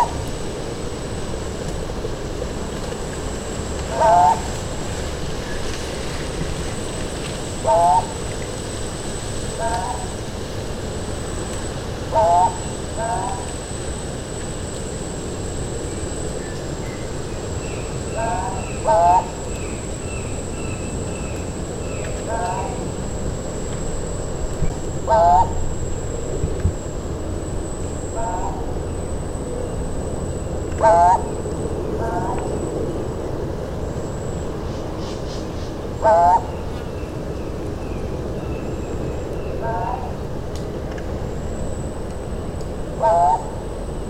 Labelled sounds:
Turquoise-browed Motmot (Eumomota superciliosa)
- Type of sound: song